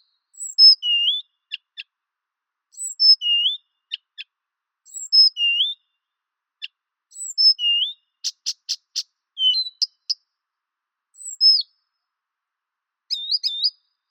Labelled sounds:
Blyth's Reed Warbler (Acrocephalus dumetorum)
- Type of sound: song